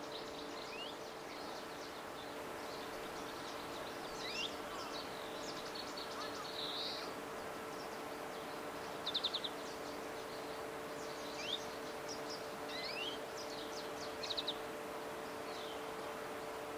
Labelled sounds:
European Greenfinch (Chloris chloris)
- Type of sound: subsong